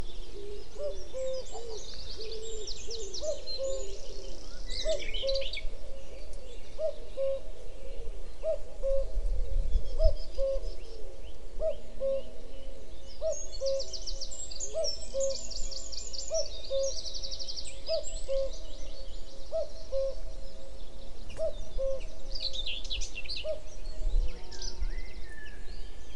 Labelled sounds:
Common Cuckoo (Cuculus canorus)
- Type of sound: call, song
- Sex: male
- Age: adult
- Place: Bishops Wood, near Chipnall, Shropshire/Staffordshire, England, United Kingdom
- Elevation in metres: 140
- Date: 2020-05-30 06:00
- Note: Grunt calls and song